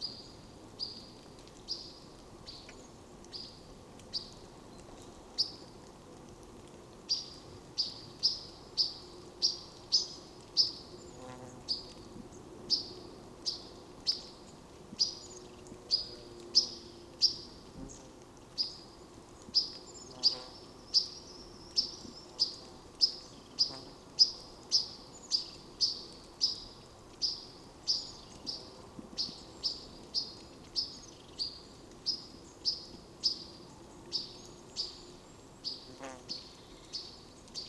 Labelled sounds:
European Pied Flycatcher (Ficedula hypoleuca)
- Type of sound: call